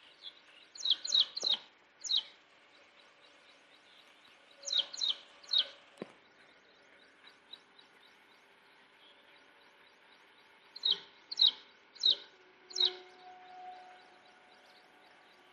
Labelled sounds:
Ashy Prinia (Prinia socialis)